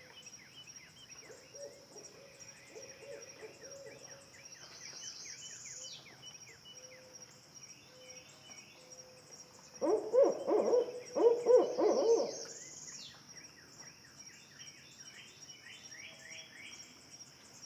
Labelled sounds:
Barred Owl (Strix varia)
- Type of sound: song